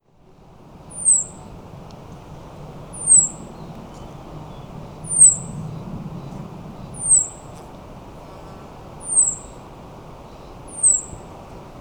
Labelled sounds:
Cirl Bunting (Emberiza cirlus)
- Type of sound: alarm call
- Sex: male
- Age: adult
- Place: Corigliano-Rossano, Province of Cosenza, Calabria, Italy
- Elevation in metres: 650
- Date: 2023-07-08 19:42